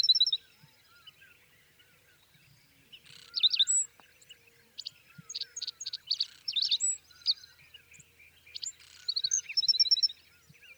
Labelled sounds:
Black-throated Sparrow (Amphispiza bilineata)
- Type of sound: dawn song